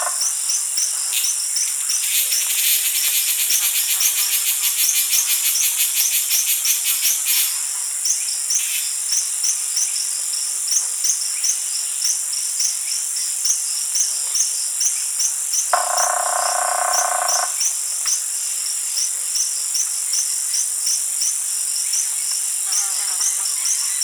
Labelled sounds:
Rufous-headed Woodpecker (Celeus spectabilis)
- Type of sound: drumming